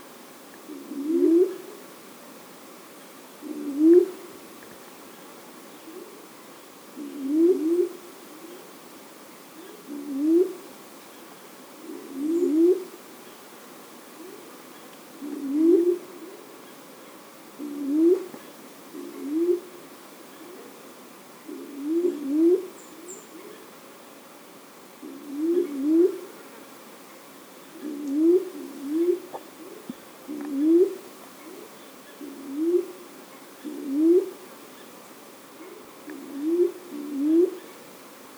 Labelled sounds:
Red-eared Fruit Dove (Ptilinopus fischeri)
- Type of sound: song